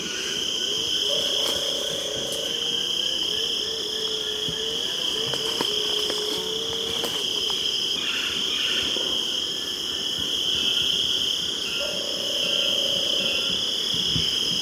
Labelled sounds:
Versicolored Barbet (Eubucco versicolor)
- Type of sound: song
- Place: Plataforma, San Martin, Peru
- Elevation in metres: 1600
- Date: 2022-11-09 11:00